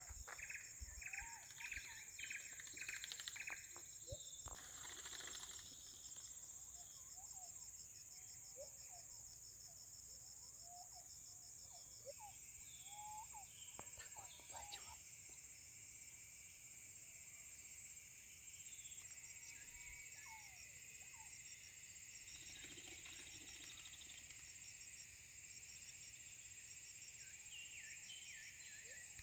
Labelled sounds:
Thick-billed Green Pigeon (Treron curvirostra)
- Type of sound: song
- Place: Kecamatan Sungai Apit, Siak, Riau, Indonesia
- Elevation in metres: 30
- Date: 2020-09-30 08:30
- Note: Flock of more than 40 birds feasting on fig fruits